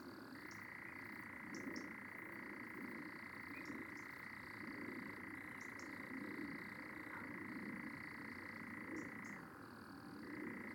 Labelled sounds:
European Nightjar (Caprimulgus europaeus)
- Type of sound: duet, song
- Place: Arrondissement de Saint-Jean-d'Angély (near Bords), Charente-Maritime, Nouvelle-Aquitaine, France
- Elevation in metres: 20
- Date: 2022-07-10 23:30